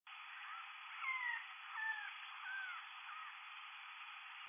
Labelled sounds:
Raffles's Malkoha (Rhinortha chlorophaea)
- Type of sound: song
- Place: Tambon Khao Chao, Amphoe Pran Buri, Chang Wat Prachuap Khiri Khan, Thailand
- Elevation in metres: 550
- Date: 2018-03-16 10:00